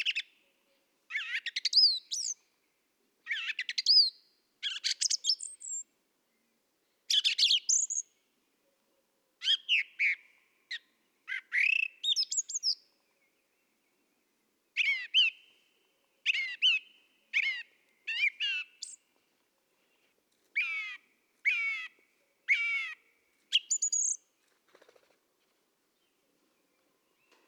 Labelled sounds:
Song Thrush (Turdus philomelos)
- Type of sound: song